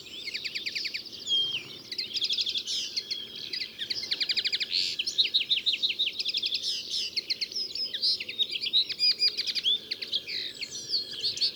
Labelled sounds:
Common Linnet (Linaria cannabina)
- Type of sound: song
- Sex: male
- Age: adult
- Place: Helgøya, Ringsaker, Hedmark, Norway
- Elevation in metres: 280
- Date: 2023-05-12 05:20